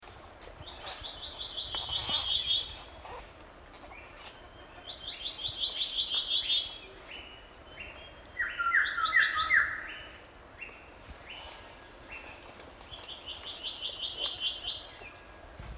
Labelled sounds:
Frilled Monarch (Arses telescopthalmus)
- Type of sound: call
- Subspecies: henkei
- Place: Vanapa River area, Central Province, Papua New Guinea
- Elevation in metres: 30
- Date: 1996-08-02
- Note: Reference: NG1: 27:35-27:55